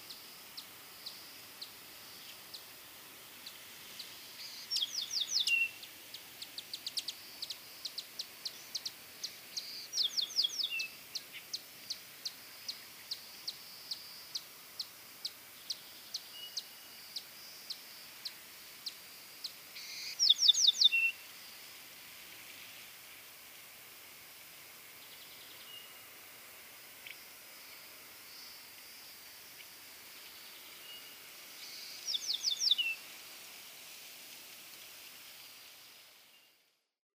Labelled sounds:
Bewick's Wren (Thryomanes bewickii)
- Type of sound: song